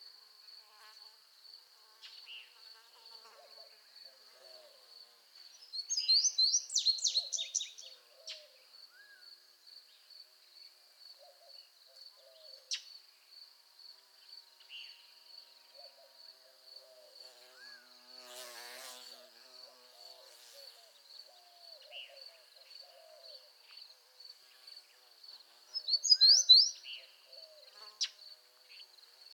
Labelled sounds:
Indigo Bunting (Passerina cyanea)
- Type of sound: song